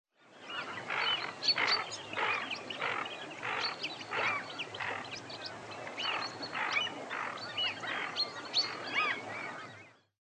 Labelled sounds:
Tufted Duck (Aythya fuligula)
- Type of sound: call
- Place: Björn, Uppland, Sweden
- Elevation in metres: 50
- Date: 2012-04-30 08:25